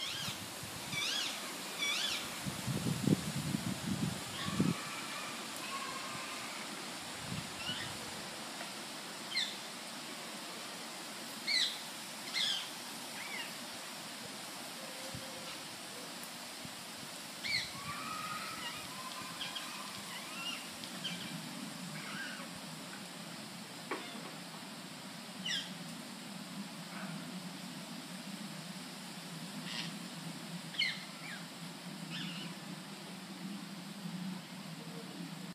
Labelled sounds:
Rose-ringed Parakeet (Psittacula krameri)
- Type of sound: call
- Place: Liège, Liège, Wallonie, Belgium
- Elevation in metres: 110
- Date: 2016-10-05 17:00
- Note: On top of trees in a slightly forested neighbourhood. Quite a loud sound